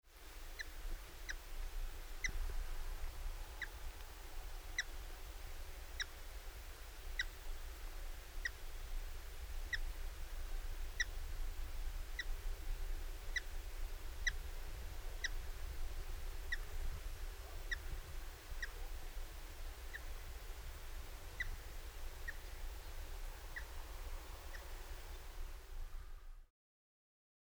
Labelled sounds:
Grey-headed Woodpecker (Picus canus)
- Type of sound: flight call
- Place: Gmina Janowo, nidzicki, warmińsko-mazurskie, Poland
- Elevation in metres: 140
- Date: 2018-10-06 17:30